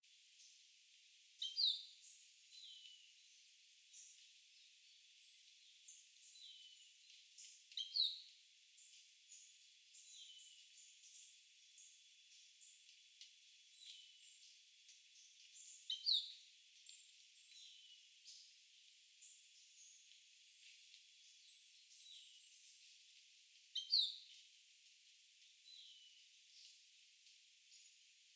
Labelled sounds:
Striolated Manakin (Machaeropterus striolatus)
- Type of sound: song
- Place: Copalinga Lodge (Zamora - Zamora Chinchipe), Ecuador
- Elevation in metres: 950
- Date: 2014-12-29 09:00